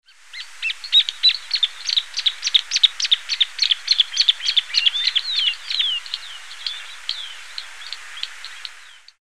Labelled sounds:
Streak-fronted Thornbird (Phacellodomus striaticeps)
- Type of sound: song
- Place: El Mollar, Tafi del Valle, Argentina
- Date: 1995-01-06